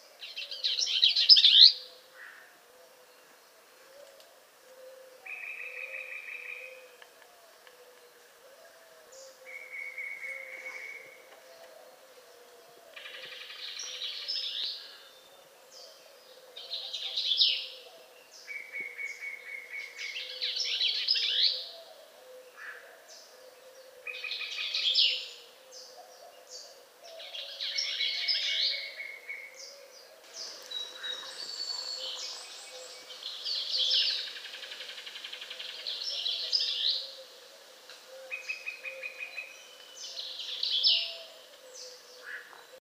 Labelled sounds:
Bell's Vireo (Vireo bellii)
- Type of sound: song